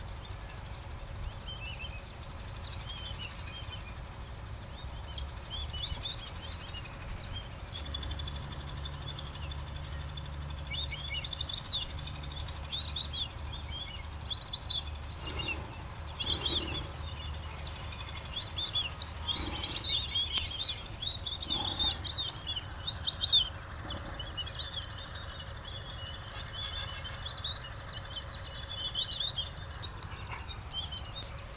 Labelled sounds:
White-faced Whistling Duck (Dendrocygna viduata)
- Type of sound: call, song
- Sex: female, male
- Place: Jabi Lake, Abuja, Federal Capital Territory, Nigeria
- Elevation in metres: 440
- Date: 2020-12-09 02:30